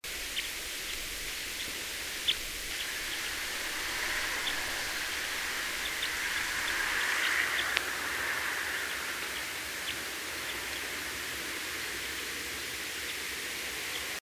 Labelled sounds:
Red Crossbill (Loxia curvirostra)
- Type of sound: flight call
- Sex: female, male
- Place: Krynica Morska, Nowy Dwór Gdański County, Pomeranian Voivodeship, Poland
- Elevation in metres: 20
- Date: 2013-09-08 14:03
- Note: Based on Magnus S Robb work birds belong to C type but in this work was connected 2 different cohorts - Western Scotch Pine cohort - a,b,c and Scandinavian Spruce cohort marked with "C - d" so I name it along with work "Cd" and give the name "Scandinavian Spruce cohort"